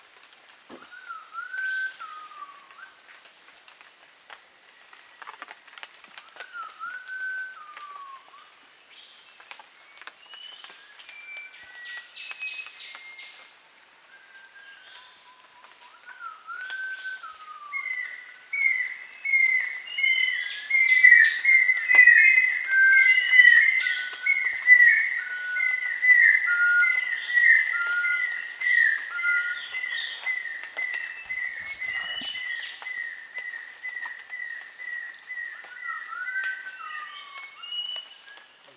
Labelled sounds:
Black-throated Wren-Babbler (Turdinus atrigularis)
- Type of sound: song
- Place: Sabah; Danum Valley Conservation Area, Malaysia
- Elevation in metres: 550
- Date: 2018-02-23 07:00